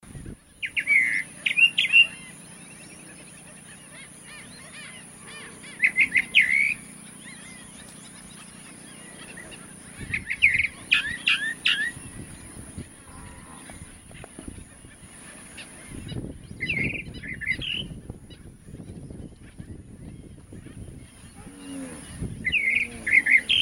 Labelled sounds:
Tropical Mockingbird (Mimus gilvus)
- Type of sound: song
- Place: Los Llanos, Apure, Venezuela
- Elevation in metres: 90
- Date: 2005-04-26 00:00